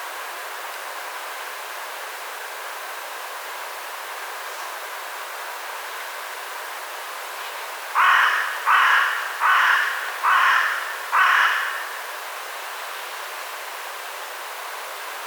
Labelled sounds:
Carrion Crow (Corvus corone)
- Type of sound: call